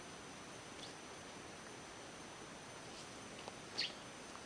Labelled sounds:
Red Tanager (Piranga flava)
- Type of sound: call
- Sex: female
- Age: adult
- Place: Santa Rita do Novo Destino, Goiás, Chácara Jayrson, Brazil
- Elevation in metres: 500
- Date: 2024-03-09 7:32
- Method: in the hand